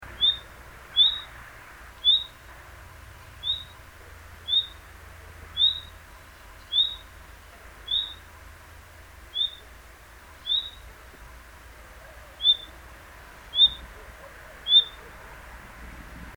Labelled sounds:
Common Nightingale (Luscinia megarhynchos)
- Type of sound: alarm call
- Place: Bronisławka, near Stary Modlin, Poland
- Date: 2011-05-02 20:00